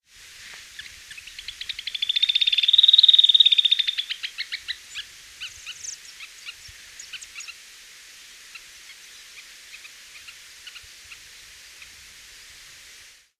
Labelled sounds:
Buff-breasted Earthcreeper (Upucerthia validirostris)
- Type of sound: song
- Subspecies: jelskii
- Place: Chiguata area, Peru
- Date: 2009-08-06 06:30
- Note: ID certainty 100%. (Archiv. tape 548 side A track 124 seq. A)